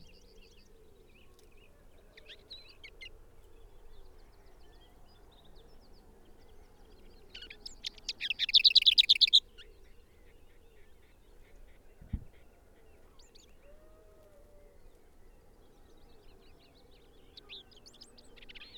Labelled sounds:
Lesser Whitethroat (Curruca curruca)
- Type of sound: song